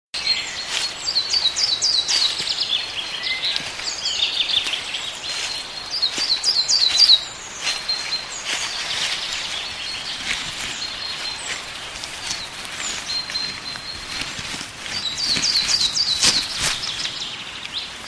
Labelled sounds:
Coal Tit (Periparus ater)
- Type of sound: song
- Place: Väsby hage, Ekerö, Stockholms län, Sweden
- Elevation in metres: 10
- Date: 2015-04-08 11:00
- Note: Great tit, blue tit, marsh tit and coal tit all identified near where the recording was made and of these great tit, blue tit and coal tit all singing during or shortly before or after the recording was made. Recording made in decidious tree line near edge of coniferous forest